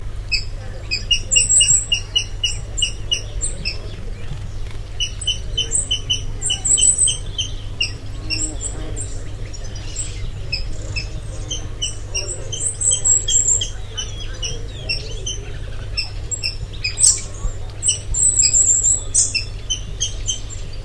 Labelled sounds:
Water Rail (Rallus aquaticus)
- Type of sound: call
- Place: St Mary's, Isles of Scilly, England, United Kingdom
- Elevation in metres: 10
- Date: 2017-10-08 09:00